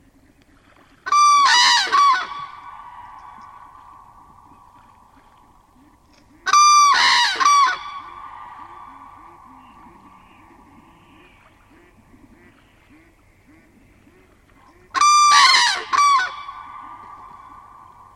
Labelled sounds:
Common Crane (Grus grus)
- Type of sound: song
- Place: F.d. Hässlinge sjö, Trögden, Uppland, Sweden
- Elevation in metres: 20
- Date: 2017-04-17 05:16